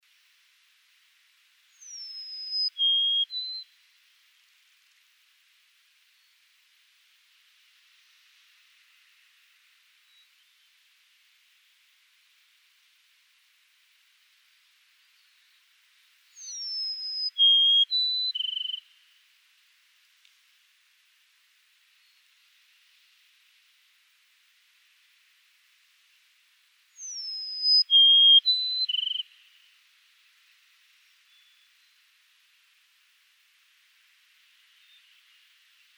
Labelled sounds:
Golden-crowned Sparrow (Zonotrichia atricapilla)
- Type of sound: song
- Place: Salmon Glacier, Stewart, British Columbia, Canada
- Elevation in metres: 1100
- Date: 2014-06-23 17:38